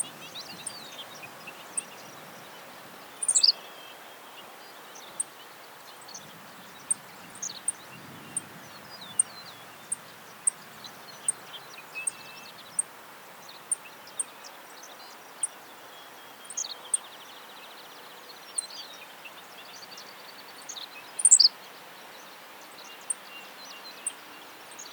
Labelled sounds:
Henslow's Sparrow (Centronyx henslowii)